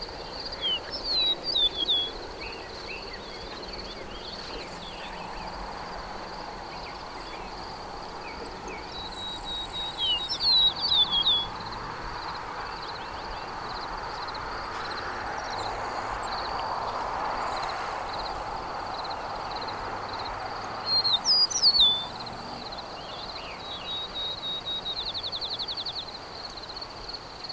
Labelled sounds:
Eastern Meadowlark (Sturnella magna)
- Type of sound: song